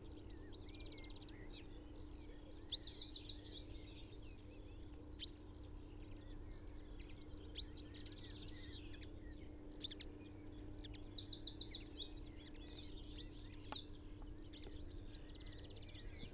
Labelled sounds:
Western Yellow Wagtail (Motacilla flava)